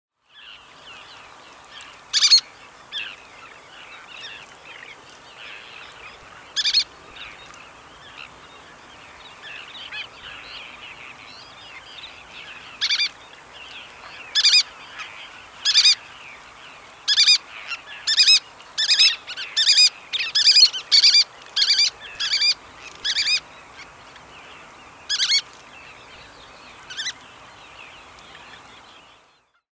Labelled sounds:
Least Tern (Sternula antillarum)
- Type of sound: flight call
- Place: J Street Marina, Chula Vista, San Diego Co, California, United States
- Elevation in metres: 0
- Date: 2020-05-27 07:36